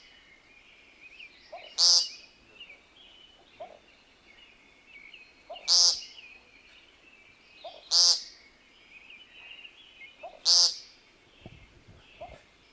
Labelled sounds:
American Woodcock (Scolopax minor)
- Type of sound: peent display